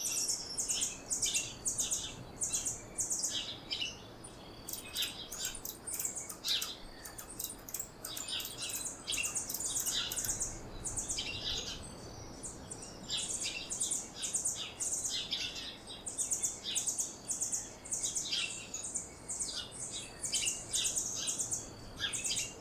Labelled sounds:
Glittering-throated Emerald (Chionomesa fimbriata)
- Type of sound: song